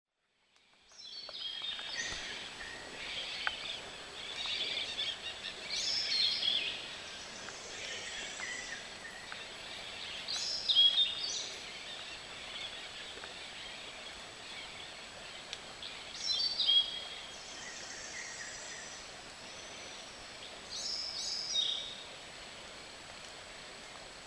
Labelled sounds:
Black-headed Nightingale-Thrush (Catharus mexicanus)
- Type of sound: song
- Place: Montaña La Estrechura o Crudeza, Guata, Olancho, Honduras
- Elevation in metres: 1400
- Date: 2013-05-03 06:00